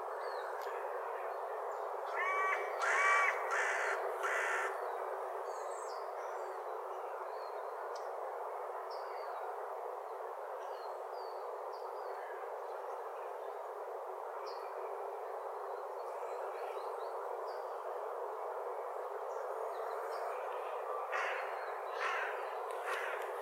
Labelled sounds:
Carrion Crow (Corvus corone)
- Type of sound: call